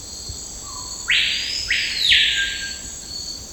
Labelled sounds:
Screaming Piha (Lipaugus vociferans)
- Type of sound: song
- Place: Presidente Figueiredo, Amazonas, Brazil
- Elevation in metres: 100
- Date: 2018-04-07 09:00